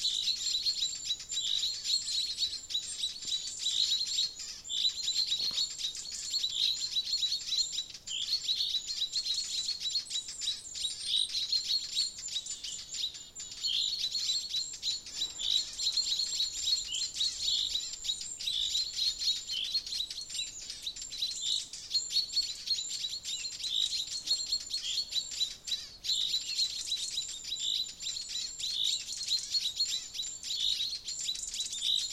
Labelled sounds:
Common Chaffinch (Fringilla coelebs)
- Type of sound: alarm call